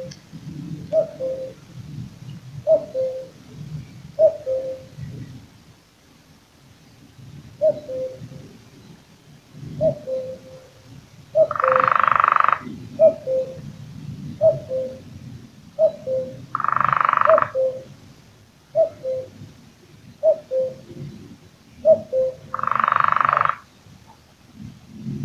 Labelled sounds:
Lesser Spotted Woodpecker (Dryobates minor)
- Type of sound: drumming